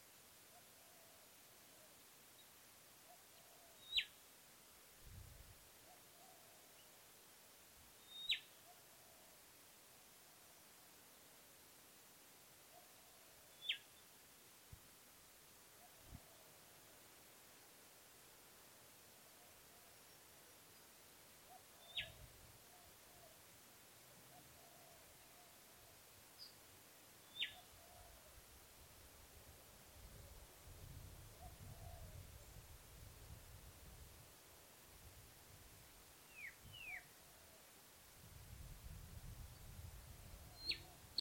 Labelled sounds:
Rufous Whistler (Pachycephala rufiventris)
- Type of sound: song